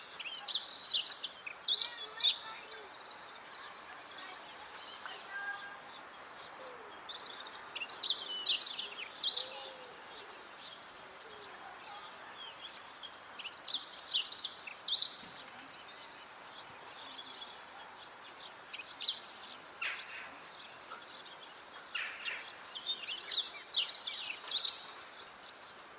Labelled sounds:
Dunnock (Prunella modularis)
- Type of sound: song
- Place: Brederolaan, Eindhoven, Noord-Brabant, Netherlands
- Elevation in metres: 20
- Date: 2024-03-04 08:11